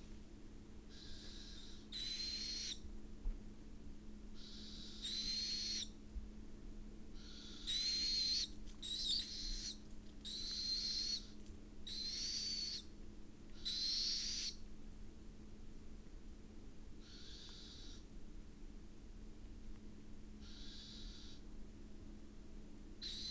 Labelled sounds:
Little Owl (Athene noctua)
- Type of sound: call